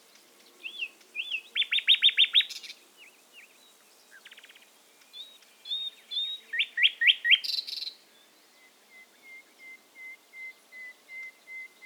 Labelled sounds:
Common Nightingale (Luscinia megarhynchos)
- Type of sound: song